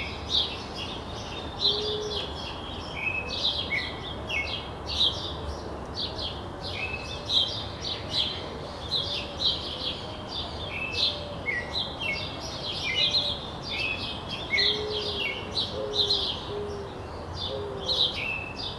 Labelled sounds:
Creamy-bellied Thrush (Turdus amaurochalinus)
- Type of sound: song